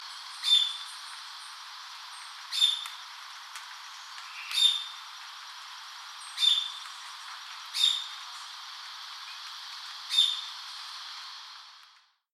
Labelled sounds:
Zeledon's Antbird (Percnostola zeledoni)
- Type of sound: call
- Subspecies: berlepschi
- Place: Un Poco del Choco, Pichincha, Ecuador
- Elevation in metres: 1700
- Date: 2015-03-10